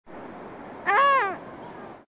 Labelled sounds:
Yellow-legged Gull (Larus michahellis)
- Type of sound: call
- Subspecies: atlantis
- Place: Montaña Clara, Lanzarote, Las Palmas, Canary Islands, Spain
- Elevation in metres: 200
- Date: 2020-01-17 06:00